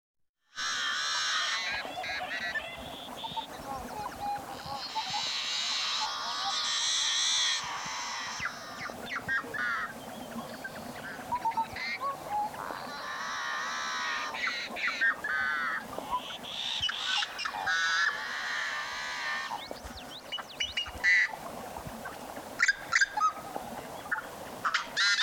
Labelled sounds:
Yellow-headed Blackbird (Xanthocephalus xanthocephalus)
- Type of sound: song
- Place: Princeton, Harney County, Oregon, United States
- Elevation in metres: 1200
- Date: 1990-05-10 09:30